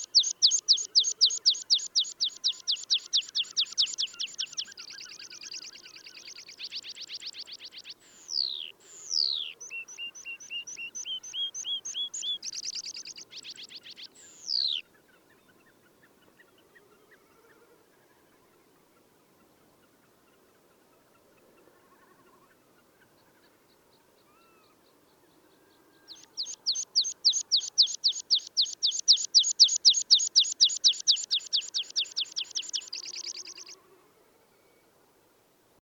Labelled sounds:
Meadow Pipit (Anthus pratensis)
- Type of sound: song